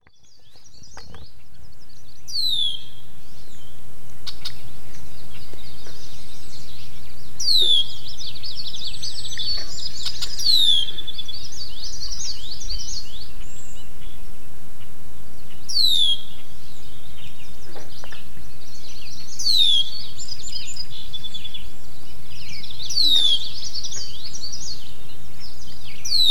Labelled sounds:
Red-winged Blackbird (Agelaius phoeniceus)
- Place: Anderson Road, North Marsh, Canada
- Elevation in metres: 10
- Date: 2020-07-10 07:50